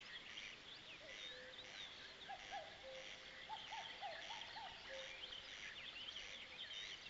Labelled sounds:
Common Cuckoo (Cuculus canorus)
- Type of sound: song
- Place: Poretskiy rayon, Chuvashia, Russian Federation
- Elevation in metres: 70
- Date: 2013-06-11 03:30